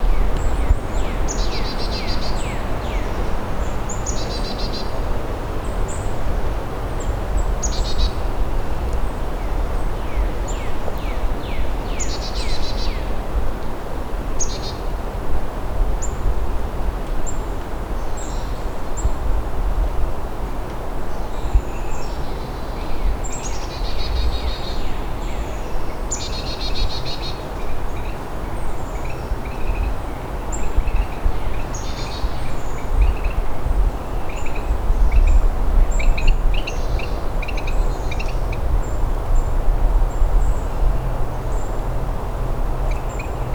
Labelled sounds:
Carolina Chickadee (Poecile carolinensis)
- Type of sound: alarm call, call
- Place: Lake Jackson Mounds SP, Tallahassee, Leon County, Florida, United States
- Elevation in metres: 50
- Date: 2024-01-28 10:30
- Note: Unmodified recording of agitated birds in presence of unidentified hawk (probably Red-shouldered) which was glimpsed poorly through heavy vegetation when it flew from a tree branch to the ground shortly after this recording. The numerical sequence of Dees in the Chick-a-dee call is interesting: 7,5,3,6,2,7,8,3. Towards the end of the recording, all the birds become silent